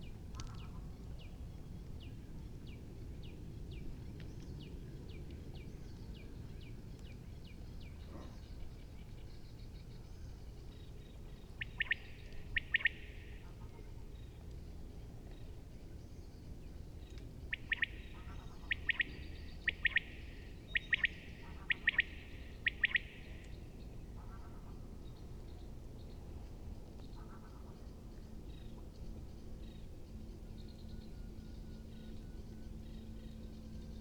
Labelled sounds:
Common Quail (Coturnix coturnix)
- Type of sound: song